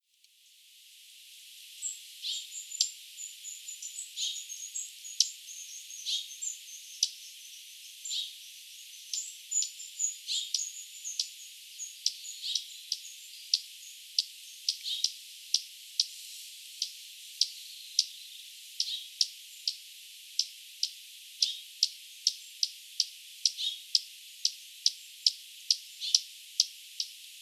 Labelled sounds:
Patagonian Sierra Finch (Phrygilus patagonicus)
- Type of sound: begging call, call
- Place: Corel, Talca, VII Región, Chile
- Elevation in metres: 550
- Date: 2017-07-22 13:30
- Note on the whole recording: The long recording started with a song of a Thorn-tailed rayadito (the chatter descending in tone), later some tufted tit-tyrant sound far, the contact call of a plain-mantled spinetail and the alarm call of an austral thrush is listened repeatdly, but in less periodicity, the contact call of the Patagonian Sierra-finch. This bird was forraging the canopy of the trees